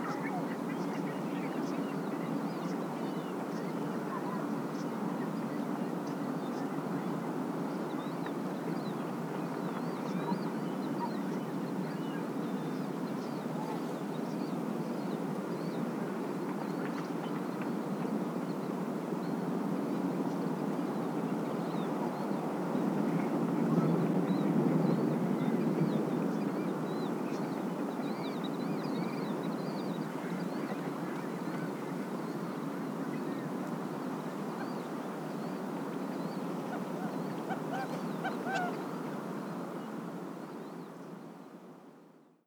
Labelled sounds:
Gambel's Quail (Callipepla gambelii)
- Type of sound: call